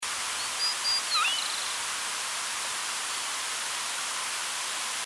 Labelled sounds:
Salinas Monjita (Neoxolmis salinarum)
- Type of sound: call
- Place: 10km southwest of San Jose de las Salinas, Cordoba, Argentina
- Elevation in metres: 180
- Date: 2006-12-18 09:18